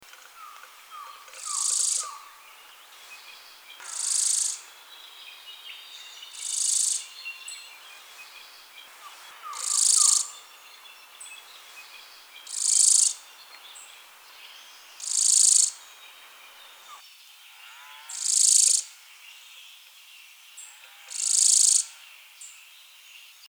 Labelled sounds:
Crescent-chested Warbler (Oreothlypis superciliosa)
- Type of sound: song
- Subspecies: palliata
- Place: Oaxaca:Carretera 175/Puerto Angel-Oaxaca--Km158, Mexico
- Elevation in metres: 2300
- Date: 2015-03-28 07:37